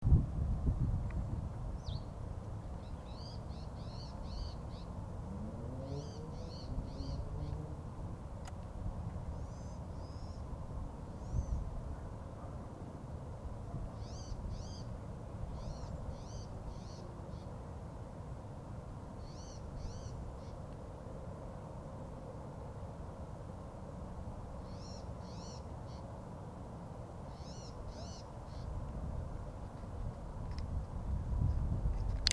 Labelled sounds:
Hutton's Vireo (Vireo huttoni)
- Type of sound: call
- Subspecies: oberholseri
- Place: Tijuana River Valley Regional Park, San Diego County, California, United States
- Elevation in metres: 10
- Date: 2015-02-07 15:30
- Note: Riparian habitat in arid region near the coast